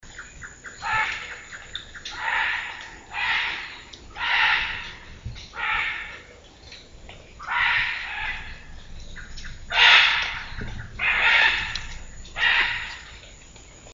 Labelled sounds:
Blue-and-yellow Macaw (Ara ararauna)
- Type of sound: flight call
- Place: PN Virua, Roraima, Brazil
- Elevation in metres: 75
- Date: 2006-08-10 07:43
- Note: increase in volume because birds are approaching